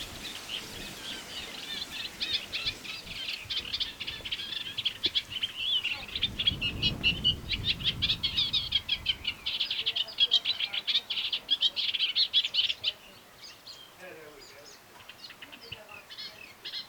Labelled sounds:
Eurasian Reed Warbler (Acrocephalus scirpaceus)
- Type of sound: song